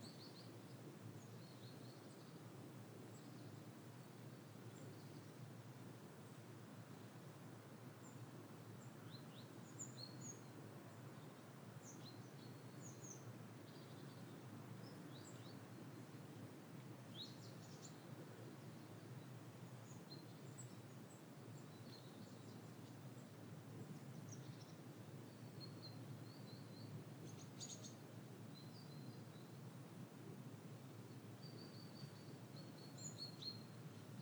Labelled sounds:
Great Tit (Parus major)